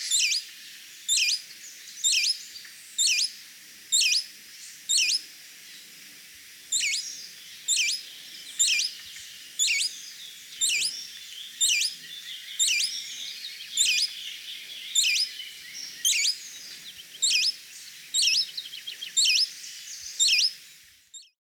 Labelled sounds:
Cinereous Becard (Pachyramphus rufus)
- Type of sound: call